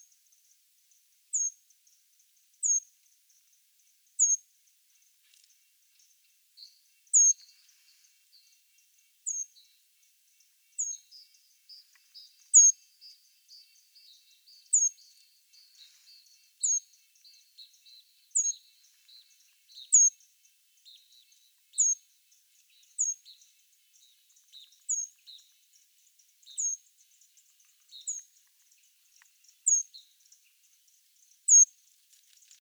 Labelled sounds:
Brown Creeper (Certhia americana)
- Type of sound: call